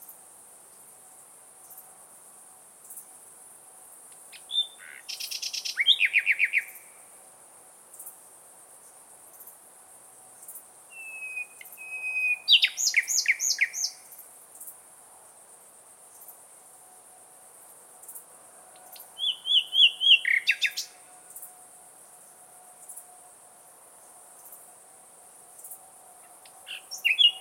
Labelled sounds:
Common Nightingale (Luscinia megarhynchos)
- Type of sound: song